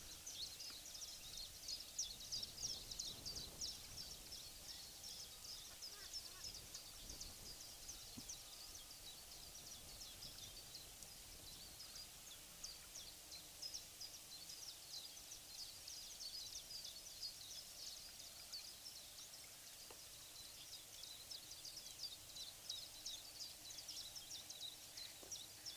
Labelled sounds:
Common Chiffchaff (Phylloscopus collybita)